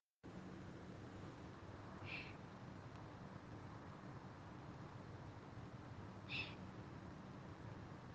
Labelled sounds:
Eurasian Eagle-Owl (Bubo bubo)
- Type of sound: begging call
- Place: Liechtenstein
- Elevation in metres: 480
- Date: 2021-09-01 21:00